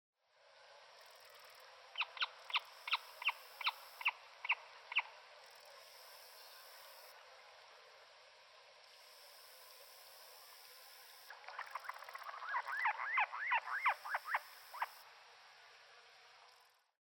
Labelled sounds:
Semipalmated Plover (Charadrius semipalmatus)
- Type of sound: call
- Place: Biolab Road, Canaveral National Seashore, Brevard County, Florida, United States
- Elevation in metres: 0
- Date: 2013-09-05 13:52